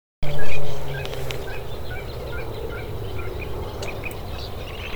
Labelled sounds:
Little Crake (Zapornia parva)
- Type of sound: song
- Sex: male
- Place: Sânpaul, Harghita County, Romania
- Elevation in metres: 480
- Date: 2023-05-10 08:27